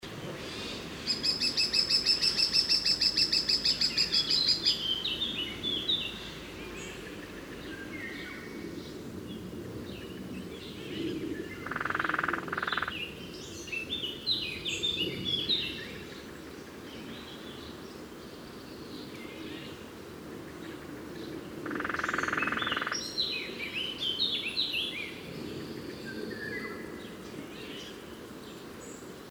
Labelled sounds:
Lesser Spotted Woodpecker (Dryobates minor)
- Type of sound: call, drumming
- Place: Abrera, El Baix Llobregat, Catalunya, Spain
- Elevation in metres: 100
- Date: 2023-07-05 10:00